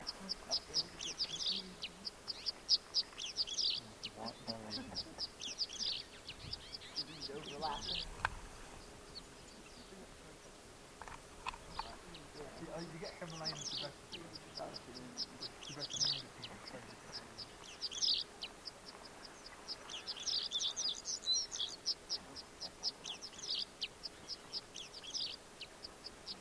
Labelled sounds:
Blyth's Pipit (Anthus godlewskii)
- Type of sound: nocturnal flight call, song
- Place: Bayandalai, Ömnögovi, Mongolia
- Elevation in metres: 2100
- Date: 2017-05-22 09:00